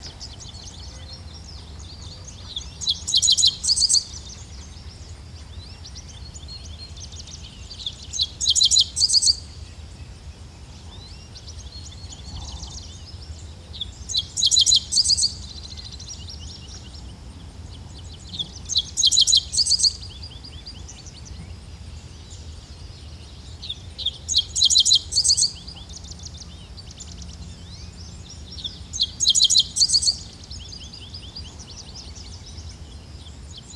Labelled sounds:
Dickcissel (Spiza americana)
- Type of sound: song
- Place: Rock Bridge (near Columbia), Boone County, Missouri, United States
- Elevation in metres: 170
- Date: 2022-07-13 07:35